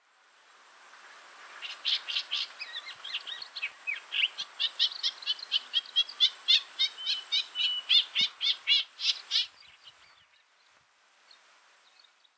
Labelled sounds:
Ashy Woodswallow (Artamus fuscus)
- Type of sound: song
- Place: That Luang lake & fields, Vientiane Prefecture, Laos
- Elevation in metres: 170
- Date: 2023-08-14 13:45
- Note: Partial recording of song by single bird singing while perched on powerline